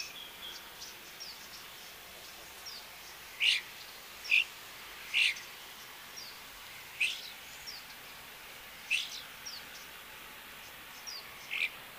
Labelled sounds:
Common Starling (Sturnus vulgaris)
- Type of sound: song